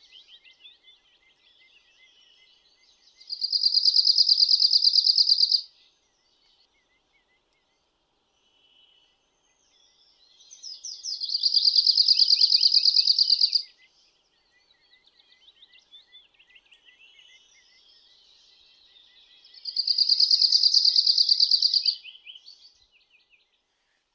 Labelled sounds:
Arctic Warbler (Phylloscopus borealis)
- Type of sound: song